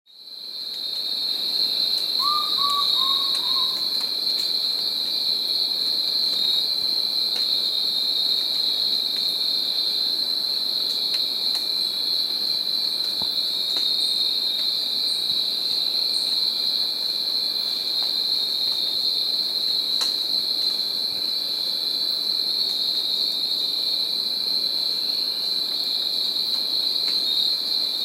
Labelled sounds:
Rufous-bellied Nighthawk (Lurocalis rufiventris)
- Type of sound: song
- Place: Bosque Protector El Paraíso, Gualaquiza, Morona Santiago, Ecuador
- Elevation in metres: 1600
- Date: 2014-04-19 19:00